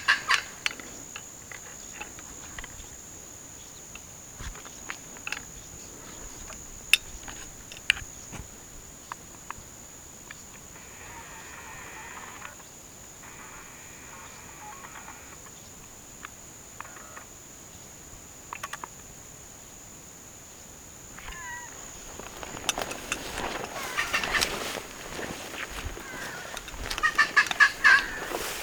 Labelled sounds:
Red-throated Caracara (Ibycter americanus)
- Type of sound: call